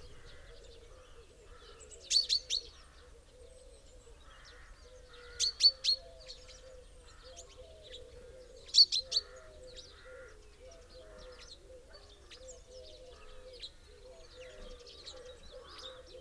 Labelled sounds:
Common Chaffinch (Fringilla coelebs)
- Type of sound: call